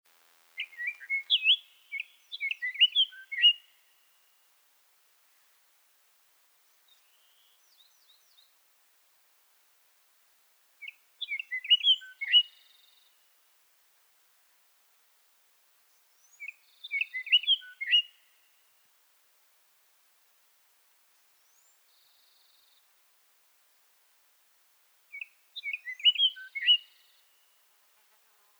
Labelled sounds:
Scott's Oriole (Icterus parisorum)
- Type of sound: song
- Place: Paradise Cemetery, Chiricahua Mountains, Cochise County, Arizona, United States
- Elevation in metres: 1600
- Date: 2012-04-01 07:47
- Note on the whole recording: 2nd recording of this individual on this date